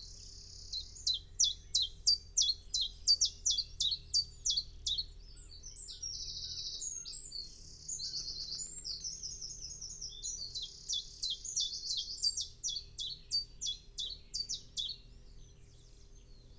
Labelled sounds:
Common Chiffchaff (Phylloscopus collybita)
- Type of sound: song